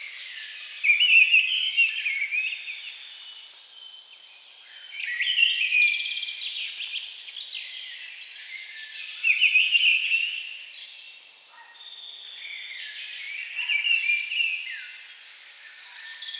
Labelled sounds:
Mistle Thrush (Turdus viscivorus)
- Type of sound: song